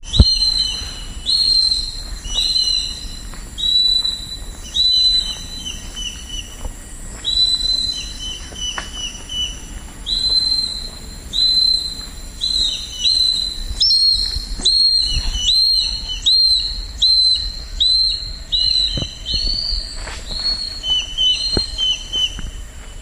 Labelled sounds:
Blyth's Hawk-Eagle (Nisaetus alboniger)
- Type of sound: call
- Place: Johor, Panti Forest Reserve, Ridge Trail, Malaysia
- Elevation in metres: 20
- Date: 2011-05-08